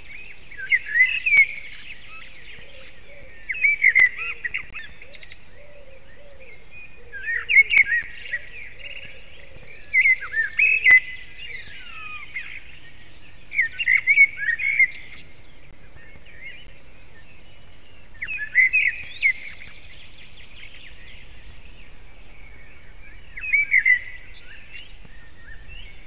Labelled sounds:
Common Blackbird (Turdus merula)